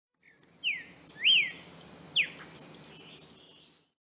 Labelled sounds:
Streaked Saltator (Saltator striatipectus)
- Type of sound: song
- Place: Vereda Santa Rita Alta, Silvania, Cundinamarca, Colombia
- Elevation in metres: 1700
- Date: 2015-12-20 05:30